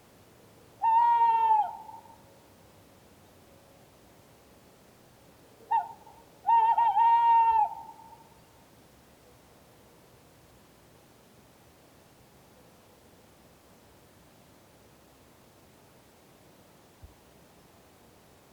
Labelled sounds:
Tawny Owl (Strix aluco)
- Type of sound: song